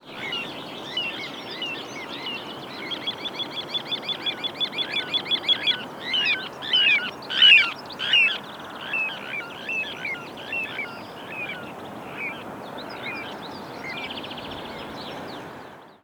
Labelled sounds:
Little Ringed Plover (Charadrius dubius)
- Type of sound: song
- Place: Östersundom, Helsinki, Uusimaa, Finland
- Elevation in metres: 0
- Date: 2022-05-06 12:15
- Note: Display flight of a pair flying over me